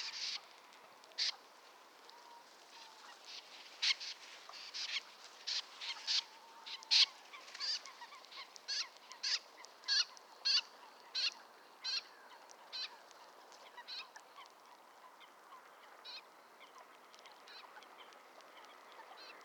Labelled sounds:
Common Snipe (Gallinago gallinago)